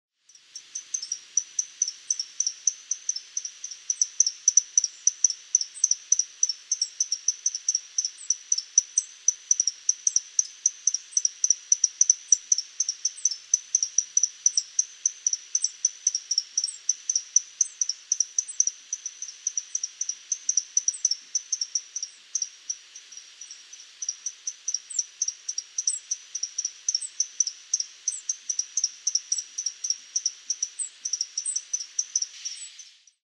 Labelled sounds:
Black-sided Flowerpecker (Dicaeum monticolum)
- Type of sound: call
- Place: Mount Kinabalu lower slopes, Sabah, Borneo, Malaysia
- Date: 2017-02-04 13:00